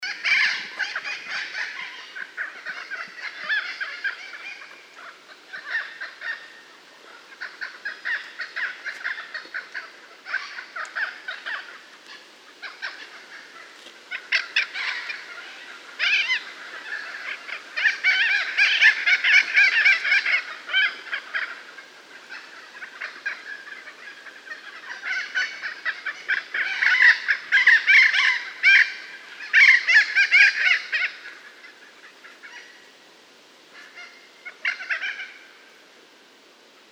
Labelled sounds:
Thick-billed Parrot (Rhynchopsitta pachyrhyncha)
- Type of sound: call
- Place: Cerro Cinco Millas, near Madera, Chihuahua, Mexico
- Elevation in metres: 2600
- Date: 2013-08-10 10:09
- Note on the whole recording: calls of birds at a colony